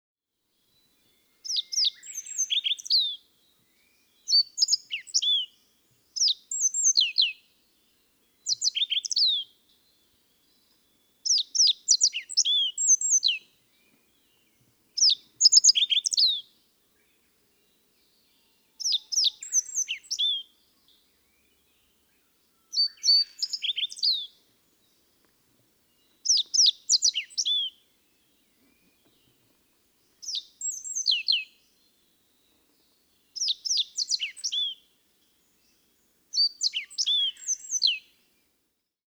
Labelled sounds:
Yellow Bunting (Emberiza sulphurata)
- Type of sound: song
- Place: Karuizawa forest, Nagano Prefecture, Japan
- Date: 2015-05-18 7:00